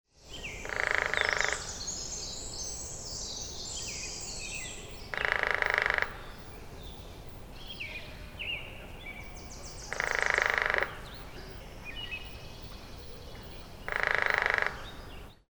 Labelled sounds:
Hairy Woodpecker (Leuconotopicus villosus)
- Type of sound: drumming
- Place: Cougar Mountain, King Co., WA, United States
- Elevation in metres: 411
- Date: 2009-05-17 8:21